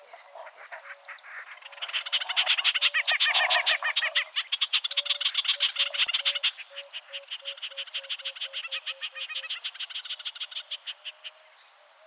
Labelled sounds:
Northern Brownbul (Phyllastrephus strepitans)
- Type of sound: call, song
- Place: Malindi, Malindi, Kilifi County, Kenya
- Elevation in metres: 10
- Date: 2022-04-22 08:30
- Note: calls of several birds